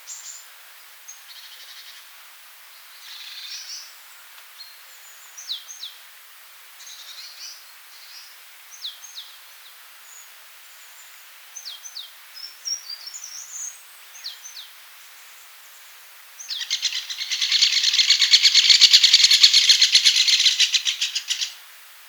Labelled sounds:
Great Spotted Woodpecker (Dendrocopos major)
- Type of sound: drumming